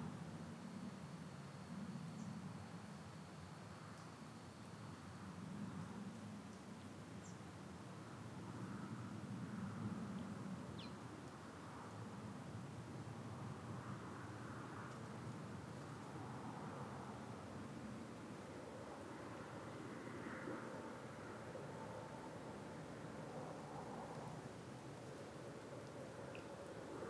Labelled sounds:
Grey Wagtail (Motacilla cinerea)